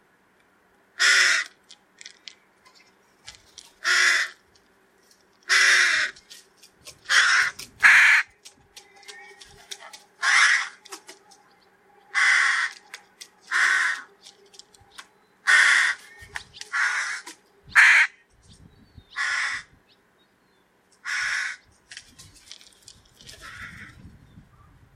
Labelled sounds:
Hooded Crow (Corvus cornix)